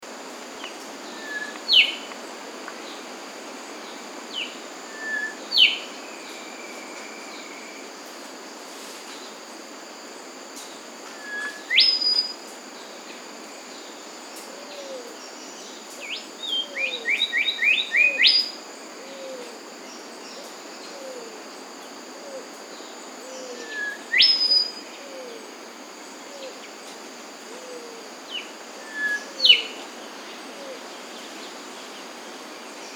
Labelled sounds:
Wallacean Whistler (Pachycephala arctitorquis)
- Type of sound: call, song
- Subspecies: kebirensis
- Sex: male
- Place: Wulur, Damar Island, Southwest Maluku, Indonesia
- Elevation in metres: 200
- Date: 2013-10-25 08:21
- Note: Not seen but very similar to XC139687 so I am assuming this whistler is Wallacean rather than Yellow-throated (for which there seem to be no similar vocalisations to this on XC)